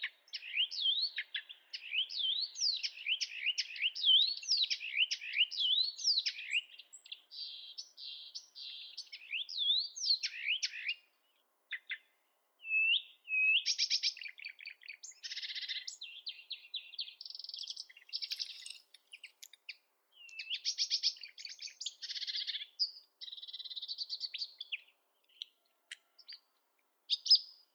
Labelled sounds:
Blyth's Reed Warbler (Acrocephalus dumetorum)
- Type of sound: song